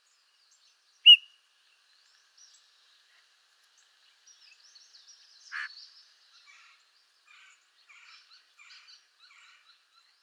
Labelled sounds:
Yellow-breasted Chat (Icteria virens)
- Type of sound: song